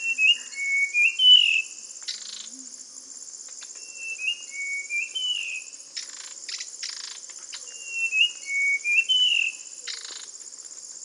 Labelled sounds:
Rusty Mouse-warbler (Origma murina)
- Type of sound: song